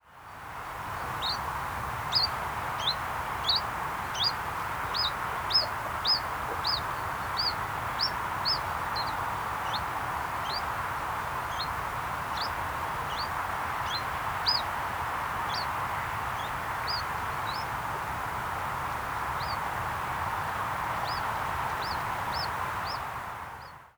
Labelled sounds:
Common Chiffchaff (Phylloscopus collybita)
- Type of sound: call
- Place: Gemeinde Mäder (near Mäder), Feldkirch District, Vorarlberg, Austria
- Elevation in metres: 420
- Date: 2023-10-15 08:15